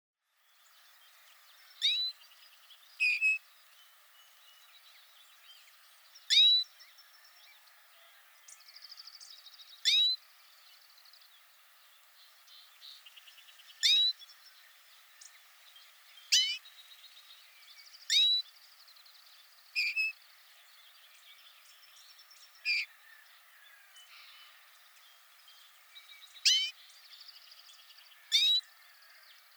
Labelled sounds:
Lawrence's Goldfinch (Spinus lawrencei)
- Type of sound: call, flight call
- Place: Bird and Butterfly Garden, Tijuana River Valley Regional Park, San Diego Co, California, United States
- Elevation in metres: 10
- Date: 2012-03-11 13:24